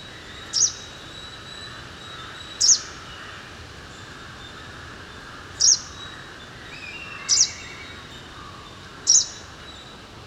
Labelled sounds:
Greenish Warbler (Phylloscopus trochiloides)
- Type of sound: call